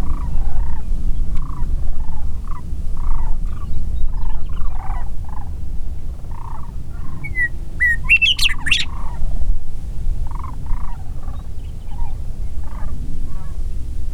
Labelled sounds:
Western Meadowlark (Sturnella neglecta)
- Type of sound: song